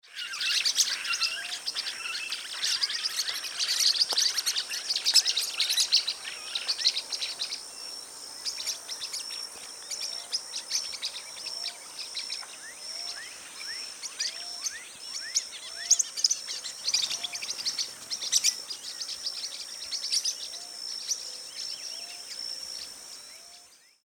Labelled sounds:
Green-rumped Parrotlet (Forpus passerinus)
- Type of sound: call
- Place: Awala-Yalimapo, digue, French Guiana
- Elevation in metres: 2
- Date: 2010-09-11